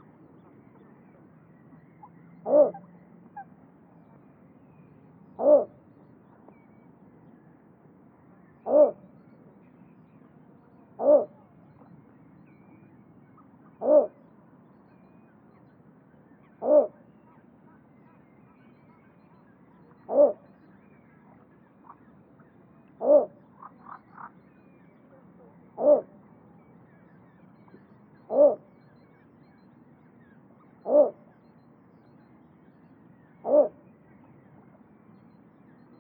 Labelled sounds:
Little Bittern (Ixobrychus minutus)
- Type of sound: song